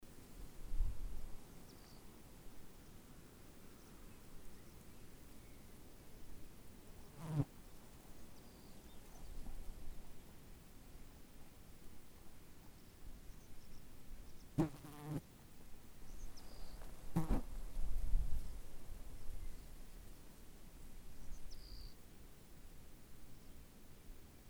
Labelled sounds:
Hellmayr's Pipit (Anthus hellmayri)
- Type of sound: song
- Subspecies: brasilianus
- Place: Argentina Estancia La Aurora del Palmar, Ubajay, Entre Rios, Argentina
- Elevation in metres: 50
- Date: 2011-08-27 13:00